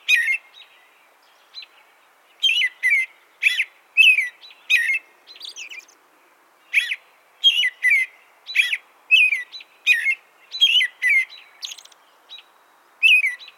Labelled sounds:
American Robin (Turdus migratorius)
- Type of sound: song